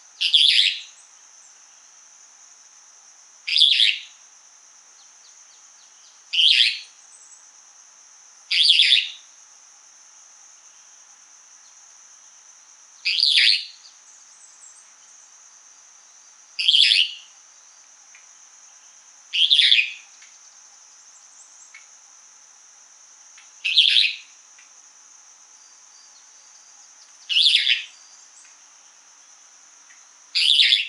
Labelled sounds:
Long-tailed Glossy Starling (Lamprotornis caudatus)
- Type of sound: song